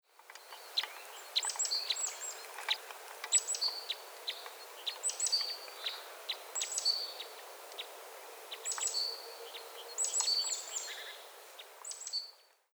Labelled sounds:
Red Crossbill (Loxia curvirostra)
- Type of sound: flight call
- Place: Naturpark Stromberg-Heuchelberg, Baden-Württemberg, Germany
- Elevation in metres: 280
- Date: 2015-03-08
- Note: Two birds in low flight over young growth. Noon